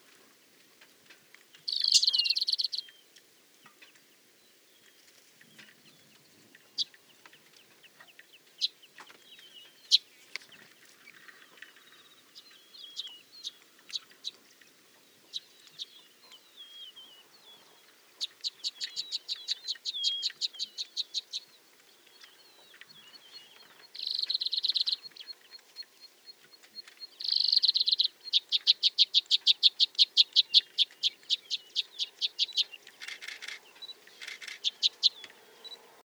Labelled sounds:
Long-tailed Widowbird (Euplectes progne)
- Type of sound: call, song
- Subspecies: delacouri
- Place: Samfya, Luapula Province, Zambia
- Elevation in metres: 1200
- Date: 2021-12-17